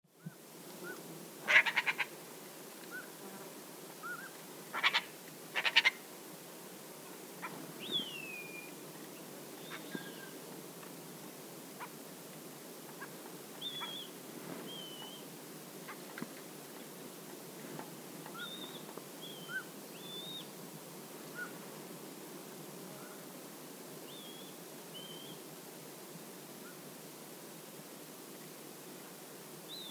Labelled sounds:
Canada Jay (Perisoreus canadensis)
- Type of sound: alarm call, call
- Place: Parc national des Grands-Jardins, Charlevoix, Québec, Canada
- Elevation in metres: 700
- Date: 2014-06-08 10:25
- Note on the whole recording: Three individuals (only one individual is making the alarm calls) startled at the beginning of the cut, then getting more inquisitive. Habitat: open mature coniferous forest